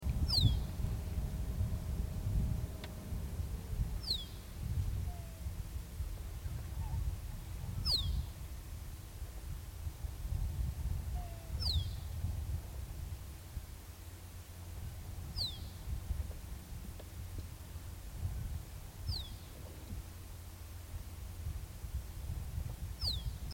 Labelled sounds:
Musk Duck (Biziura lobata)
- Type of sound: song
- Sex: male
- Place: Werribee Treatment Plant, Victoria, Australia
- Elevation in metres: 0
- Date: 2021-06-19 10:00
- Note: A bird calling while displaying on a pond